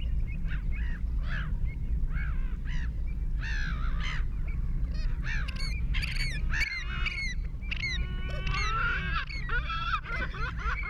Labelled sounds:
Black-headed Gull (Chroicocephalus ridibundus)
- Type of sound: call